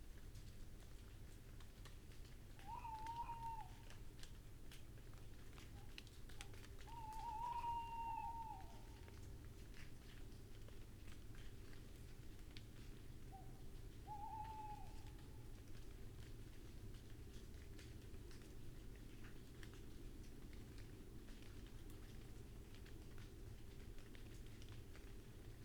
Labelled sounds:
Tawny Owl (Strix aluco)
- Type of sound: call
- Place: Ryedale District, (near Helperthorpe), North Yorkshire, England, United Kingdom
- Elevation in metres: 90
- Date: 2020-11-07 07:00